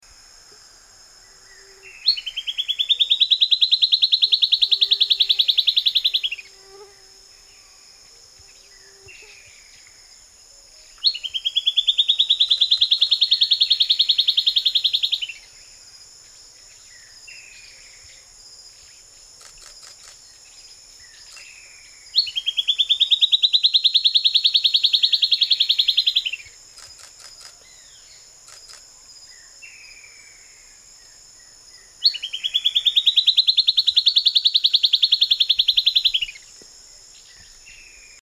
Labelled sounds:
Silvered Antbird (Sclateria naevia)
- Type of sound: song
- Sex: female, male
- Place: Remanso, Baures, Itenez, Beni Department, Bolivia
- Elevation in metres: 160
- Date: 2019-12-20 17:49